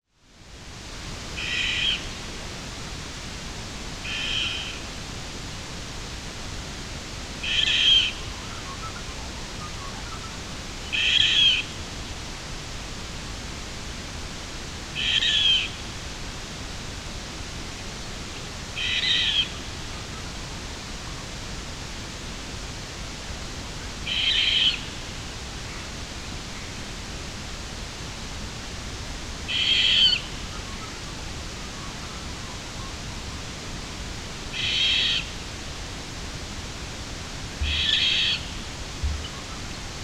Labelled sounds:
Eastern Barn Owl (Tyto javanica)
- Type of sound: call
- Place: Paroo Darling National Park, New South Wales, Australia
- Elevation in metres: 120
- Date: 2021-10-02 05:00